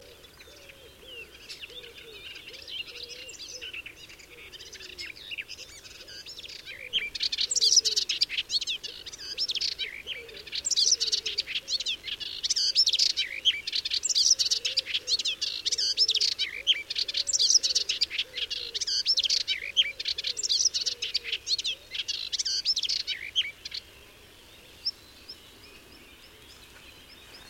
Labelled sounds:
Melodious Warbler (Hippolais polyglotta)
- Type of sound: song
- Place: etang de mai, TULLINS, France
- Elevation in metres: 190
- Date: 2006-05-03